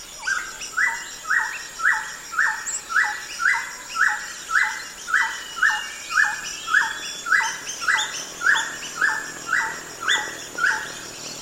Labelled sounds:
Tanimbar Friarbird (Philemon plumigenis)
- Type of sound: call, song
- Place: Yamdena, West Maluku Tenggara, Maluku, Indonesia
- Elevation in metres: 90
- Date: 2014-10-21 08:00